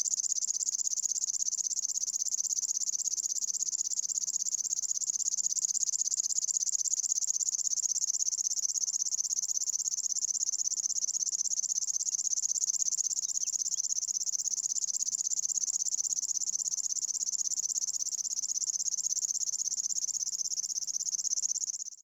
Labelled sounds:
River Warbler (Locustella fluviatilis)
- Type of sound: song